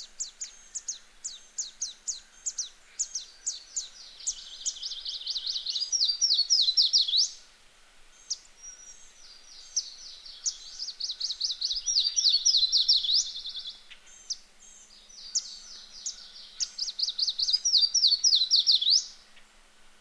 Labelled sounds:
Yellow-throated Warbler (Setophaga dominica)